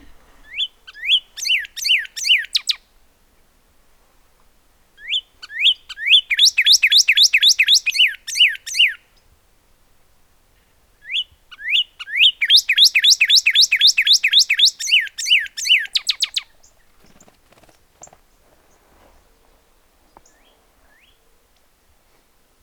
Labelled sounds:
Northern Cardinal (Cardinalis cardinalis)
- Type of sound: call, song
- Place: Portal, Cochise County, Arizona, United States
- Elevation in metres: 1500
- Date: 2015-05-13 6:49
- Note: Exact lat/long uncertain. Recording edits: normalized to -1.0 db. Converted from mono to stereo. Removed narration and disruptive sounds